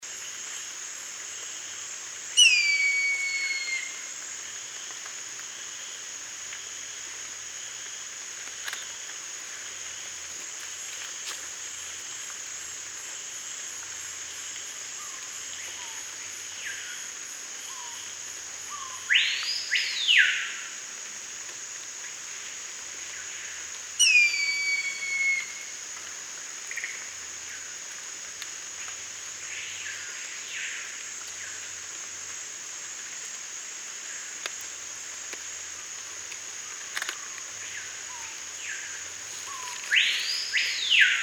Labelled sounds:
Slate-colored Hawk (Buteogallus schistaceus)
- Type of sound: call
- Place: Borba, Amazonas, Brazil
- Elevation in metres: 30
- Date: 2004-08-15 15:58
- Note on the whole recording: Degraded terra firme forest